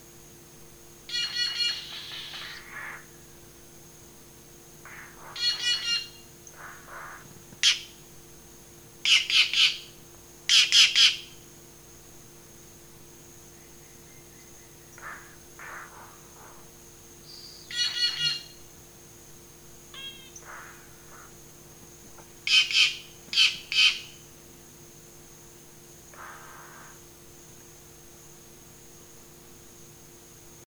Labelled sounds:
Inca Jay (Cyanocorax yncas)
- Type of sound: call